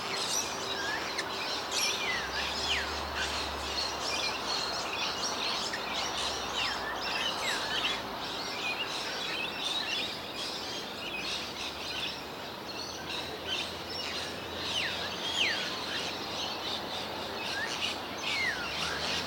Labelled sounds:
Satin Bowerbird (Ptilonorhynchus violaceus)
- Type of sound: song
- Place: Tura Beach, New South Wales, Australia
- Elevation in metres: 80
- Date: 2015-12-15 09:00
- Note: New sound to me, poor recording, stopped before I could go out for better recording. Song is a 'chirp' or abbreviated whistle followed about a second or so later with two longer vocalizations: timing: 0:0.8 ; 0:05.6 ; 0:14.5 ; 0:17.4